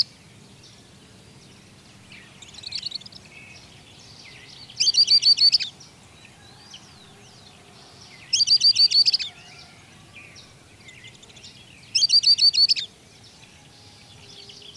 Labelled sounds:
Southern Beardless Tyrannulet (Camptostoma obsoletum)
- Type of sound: dawn song